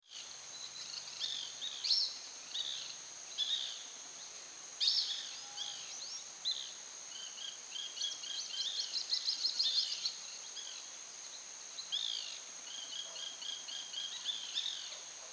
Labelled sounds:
White Woodpecker (Melanerpes candidus)
- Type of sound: song
- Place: Belo Oriente, Minas Gerais, Brazil
- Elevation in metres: 260
- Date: 2014-03-24 13:00